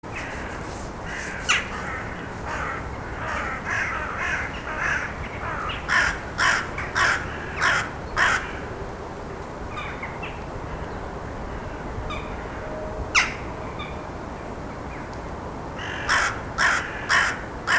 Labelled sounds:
Hooded Crow (Corvus cornix)
- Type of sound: call, song
- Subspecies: cornix
- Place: Cheboksary, gorod Cheboksary, Республика Чувашская - Чувашия, Russian Federation
- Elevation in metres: 190
- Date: 2015-01-04 10:00